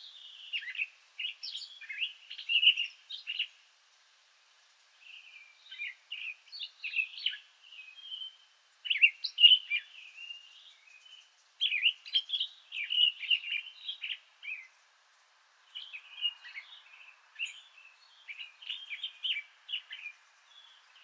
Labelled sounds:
Townsend's Solitaire (Myadestes townsendi)